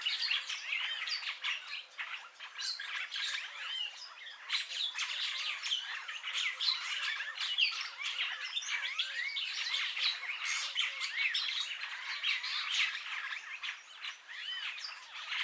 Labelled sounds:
Purple Starling (Lamprotornis purpureus)
- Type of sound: call